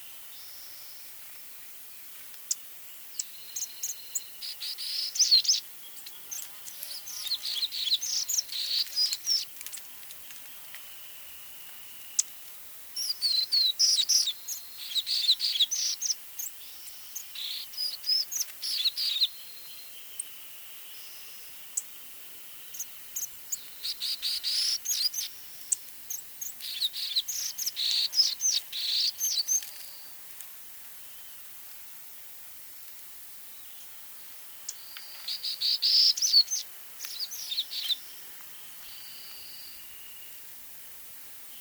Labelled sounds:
Townsend's Warbler (Setophaga townsendi)